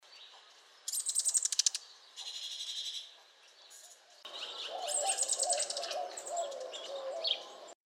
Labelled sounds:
Violet-crowned Hummingbird (Leucolia violiceps)
- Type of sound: call
- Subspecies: ellioti
- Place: Alamos, Sonora, Mexico
- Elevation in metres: 300
- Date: 2018-07-26 17:44